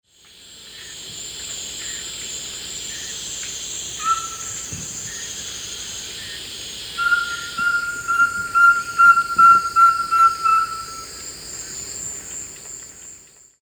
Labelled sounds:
Rusty-belted Tapaculo (Liosceles thoracicus)
- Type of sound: song
- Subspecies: erithacus
- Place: Sucumbíos: 'Sacha Lodge', n bank Río Napo, Ecuador
- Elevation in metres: 230
- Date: 1995-07-16 11:20